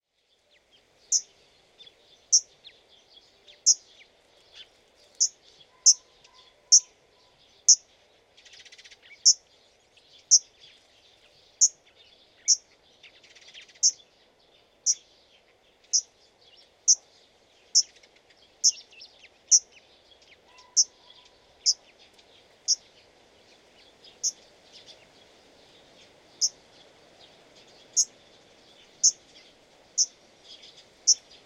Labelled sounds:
Arctic Warbler (Phylloscopus borealis)
- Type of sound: call
- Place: Muraviovka Park, Russian Federation
- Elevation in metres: 120
- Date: 2016-05-23 08:51